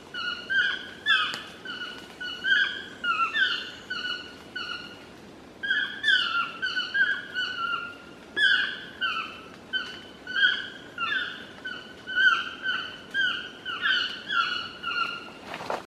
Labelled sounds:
Yellow-throated Toucan (Ramphastos ambiguus)
- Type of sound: song